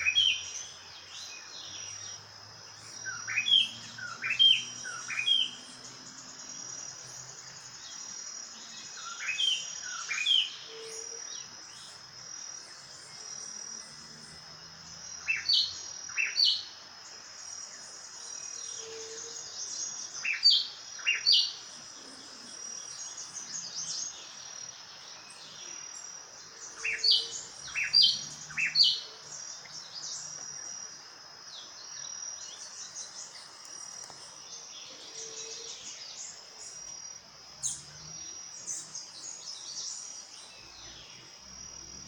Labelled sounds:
Bay Wren (Cantorchilus nigricapillus)
- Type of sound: song